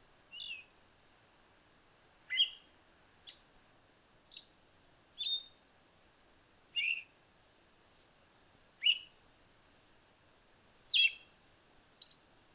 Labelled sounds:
Scaly Thrush (Zoothera dauma)
- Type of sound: song